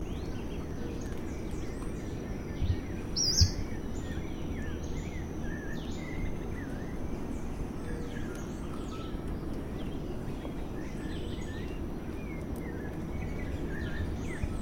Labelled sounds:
Greenish Elaenia (Myiopagis viridicata)
- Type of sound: call
- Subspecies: implacens
- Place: Bosque Protector Cerro Blanco, Guayaquil, Guayas, Ecuador
- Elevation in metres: 50
- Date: 2020-02-14 08:13